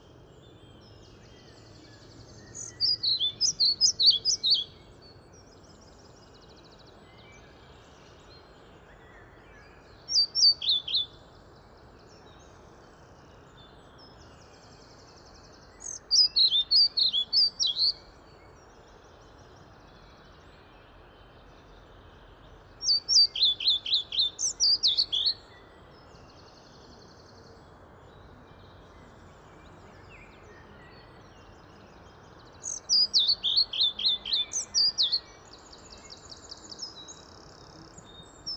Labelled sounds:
European Pied Flycatcher (Ficedula hypoleuca)